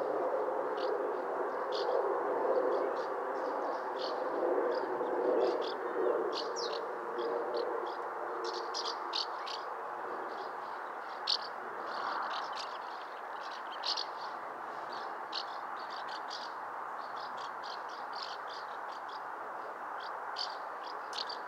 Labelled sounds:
Common House Martin (Delichon urbicum)
- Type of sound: flight call